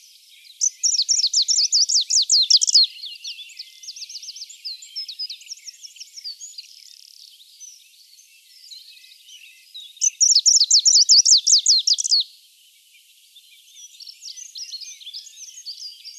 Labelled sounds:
Greenish Warbler (Phylloscopus trochiloides)
- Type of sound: song